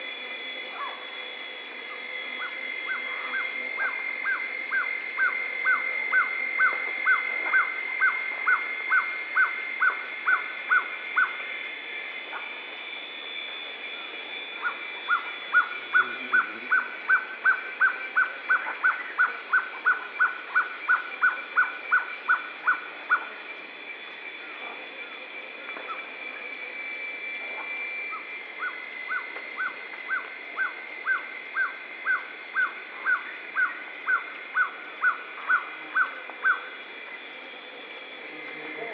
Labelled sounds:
Amazonian Trogon (Trogon ramonianus)
- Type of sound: song
- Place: North of Los Indios, Federico Roman, Pando Department, Bolivia
- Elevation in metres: 150
- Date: 2021-08-29 08:54